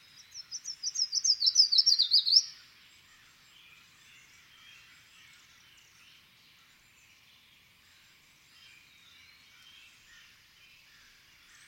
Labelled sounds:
Yellow-throated Warbler (Setophaga dominica)
- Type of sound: song